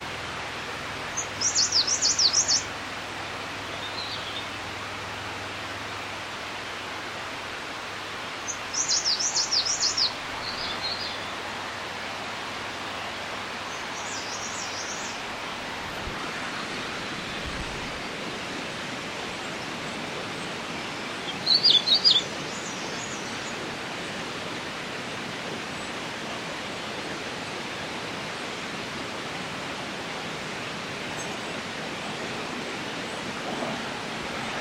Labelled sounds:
Blyth's Leaf Warbler (Phylloscopus reguloides)
- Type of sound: song
- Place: Lulang, Xizang, China
- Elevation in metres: 2900
- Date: 2014-07-15 10:30